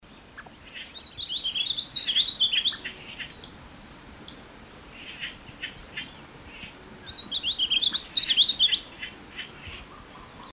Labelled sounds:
Brown-capped Vireo (Vireo leucophrys)
- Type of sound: Song
- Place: Laguna de Pedro Palo, Tena, Cundinamarca, Colombia
- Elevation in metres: 2150
- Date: 2000-04-15 09:30